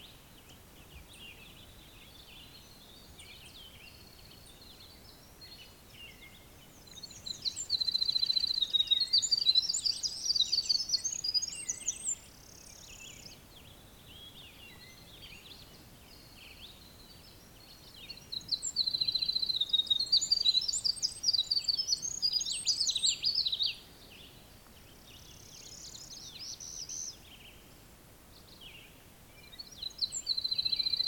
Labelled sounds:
Winter Wren (Troglodytes hiemalis)
- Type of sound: song